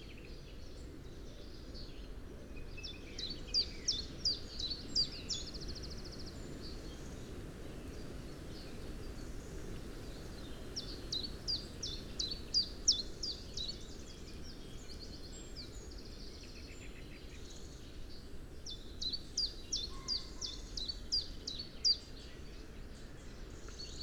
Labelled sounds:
Common Chiffchaff (Phylloscopus collybita)
- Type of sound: song